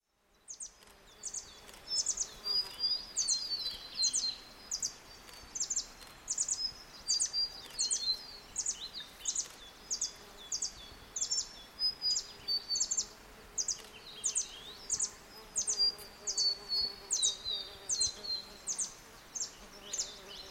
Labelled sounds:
Sichuan Leaf Warbler (Phylloscopus forresti)
- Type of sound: song
- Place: Longcangou, Ya'an, Sichuan, China
- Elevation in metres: 2400
- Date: 2015-05-23 12:00
- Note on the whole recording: Same bird as XC282692, recording 3 hrs later on return. Singing in tree by track